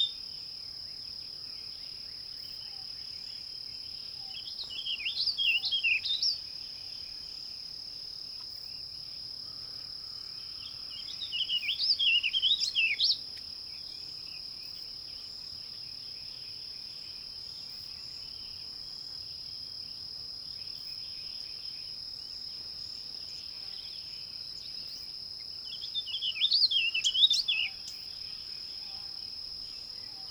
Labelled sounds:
Warbling Vireo (Vireo gilvus)